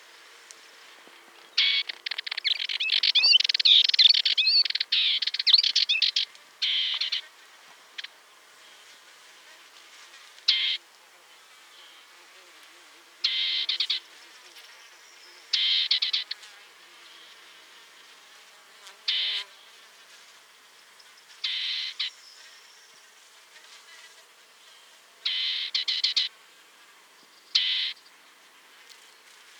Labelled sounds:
Dartford Warbler (Curruca undata)
- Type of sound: song, song in flight
- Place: Opoul-Périllos, Pyrénées-Orientales, Languedoc-Roussillon, France
- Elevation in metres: 300
- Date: 2018-05-20 10:00